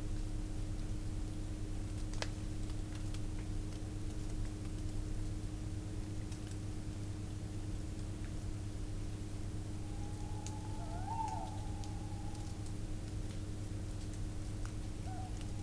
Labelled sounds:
Tawny Owl (Strix aluco)
- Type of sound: call